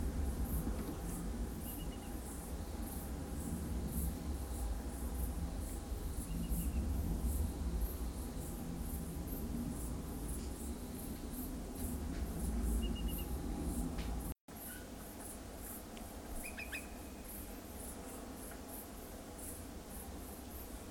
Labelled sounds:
Eurasian Whimbrel (Numenius phaeopus)
- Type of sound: nocturnal flight call
- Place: Mouroux, Seine-et-Marne, Île-de-France, France
- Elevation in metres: 140
- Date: 2021-08-01 01:00